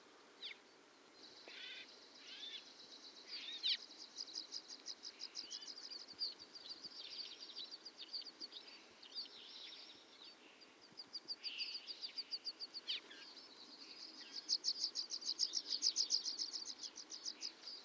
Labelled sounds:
White-winged Snowfinch (Montifringilla nivalis)
- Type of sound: flight call
- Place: Le Reposoir, Haute-Savoie, Auvergne-Rhône-Alpes, France
- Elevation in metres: 2100
- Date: 2020-06-08 7:00